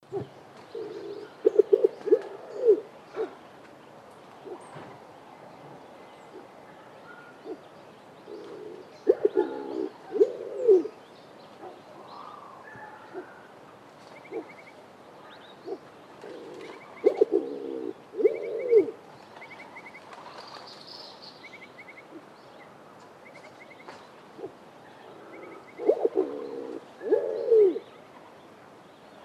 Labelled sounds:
Speckled Pigeon (Columba guinea)
- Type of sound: song
- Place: Makana Local Municipality (near Grahamstown), Western District, Eastern Cape, South Africa
- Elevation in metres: 600
- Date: 2020-05-13 08:30